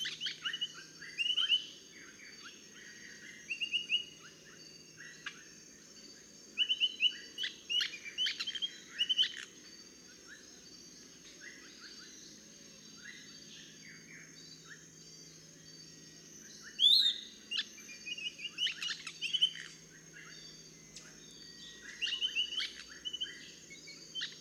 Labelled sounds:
Piratic Flycatcher (Legatus leucophaius)